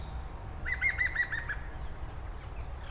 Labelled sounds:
European Green Woodpecker (Picus viridis)
- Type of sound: call
- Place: Villa Borghese, Italy
- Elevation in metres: 50
- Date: 2021-07-01 08:30